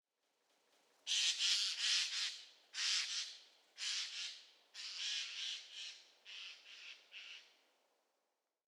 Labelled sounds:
Eurasian Jay (Garrulus glandarius)
- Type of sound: alarm call
- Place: Kittlakull, Store Mosse, Småland, Sweden
- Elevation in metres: 170
- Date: 2023-08-04 09:49